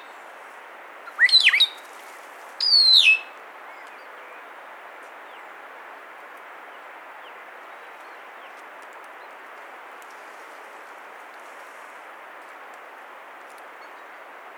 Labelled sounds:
Scrub Blackbird (Dives warczewiczi)
- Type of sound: song